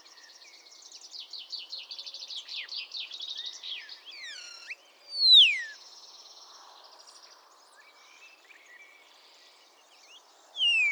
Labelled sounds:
Common Starling (Sturnus vulgaris)
- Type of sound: song